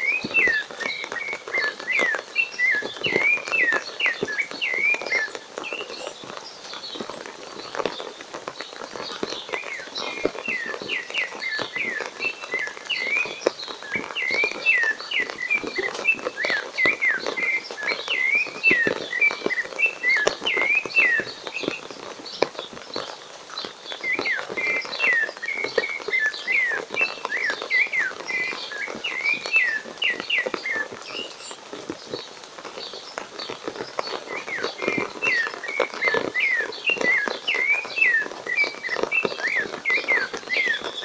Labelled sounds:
Rufous-bellied Thrush (Turdus rufiventris)
- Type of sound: song